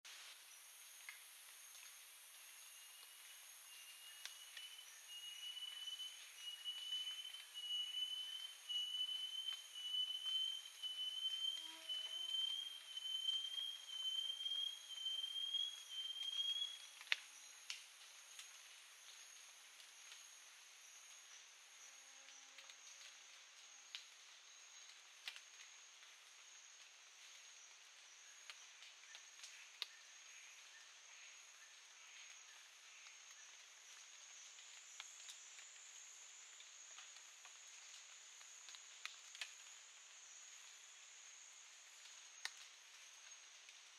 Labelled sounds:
Banded Antbird (Dichrozona cincta)
- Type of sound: song
- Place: Reserva Natural La Isla Escondida, Colombia
- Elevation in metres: 850
- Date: 2018-05-13 09:00
- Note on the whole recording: Escuchada en el descenso al segundo riachuelo luego de la plataforma de la casa en el árbol, vocaliza con frecuencia. Vuelos cortos sobre el sotobosque de 15 a 20 metros y no muy altos (50cm a un metro de altura), camina sigilosamente sobre el suelo cubierto de hojarasca húmeda de colores ocres, pardos y marrones que le ayudan a camuflarse